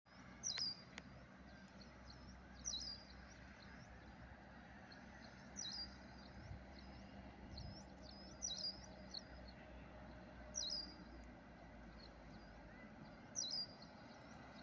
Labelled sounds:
Berthelot's Pipit (Anthus berthelotii)
- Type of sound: song
- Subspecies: berthelotii
- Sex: male
- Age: adult
- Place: Maxorata (near La Oliva), Las Palmas, Canarias, Spain
- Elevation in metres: 220
- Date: 2023-02-20 12:30
- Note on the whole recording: Pipit de Berthelot vit dans des milieux ouverts. Lorsqu'il chante il se perche en hauteur et à découvert se qu'il le rend facile à observer. C'est un oiseau Pâle dans l'ensemble avec une poitrine striée, un ventre blanc et un sourcil blanc bien visible